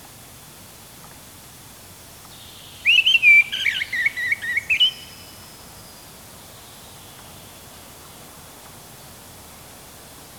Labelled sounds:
Mistle Thrush (Turdus viscivorus)
- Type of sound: song